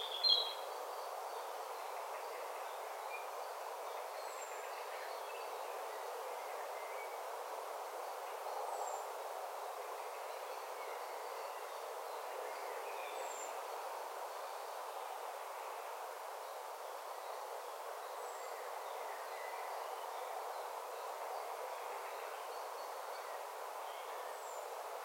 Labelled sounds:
European Robin (Erithacus rubecula)
- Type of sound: song